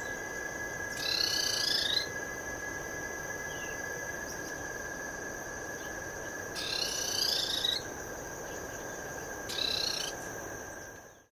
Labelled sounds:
Rufous-breasted Wren (Pheugopedius rutilus)
- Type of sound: call